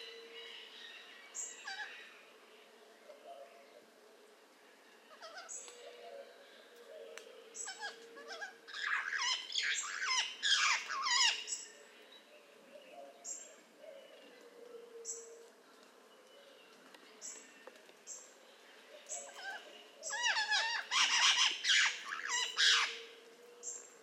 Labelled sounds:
White-fronted Amazon (Amazona albifrons)
- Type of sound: call